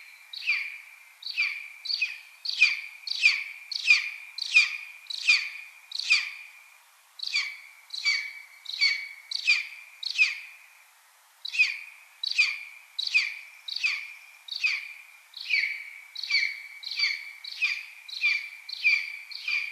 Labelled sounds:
Lesser Spotted Eagle (Clanga pomarina)
- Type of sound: call